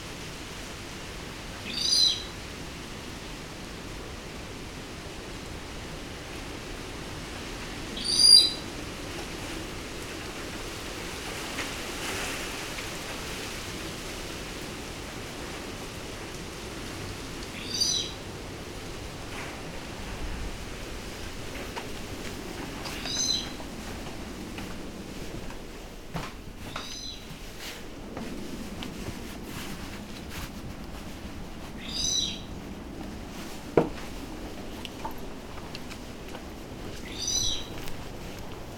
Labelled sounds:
Lord Howe Woodhen (Hypotaenidia sylvestris)
- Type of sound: call